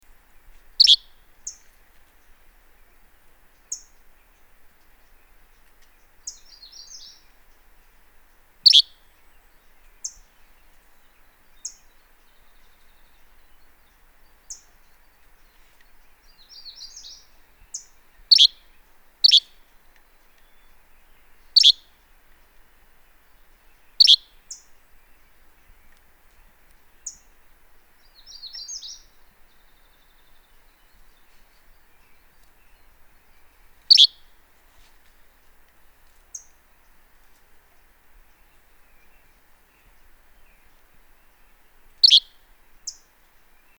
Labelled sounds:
Yellow-bellied Flycatcher (Empidonax flaviventris)
- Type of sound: song
- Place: Saddleback Mountain, Franklin Co., Maine, United States
- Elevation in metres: 700
- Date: 2011-05-31 07:10